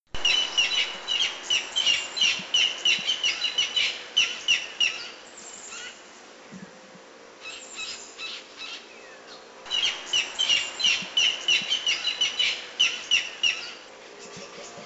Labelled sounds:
Barred Rail (Hypotaenidia torquata)
- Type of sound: call
- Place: Subic Bay, Morong, Bataan, Central Luzon, Philippines
- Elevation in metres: 100
- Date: 2010-02-10 07:00